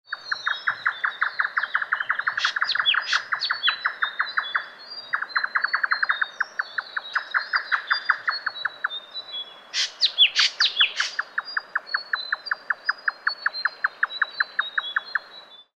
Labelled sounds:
Grey Nightjar (Caprimulgus jotaka)
- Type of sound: song
- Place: Sattal, Nainital, Uttarakhand, India
- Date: 2019-04-14 05:30